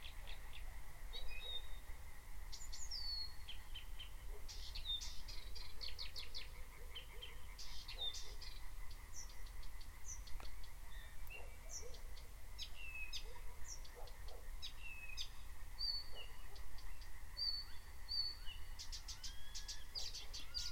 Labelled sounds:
Blyth's Reed Warbler (Acrocephalus dumetorum)
- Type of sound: song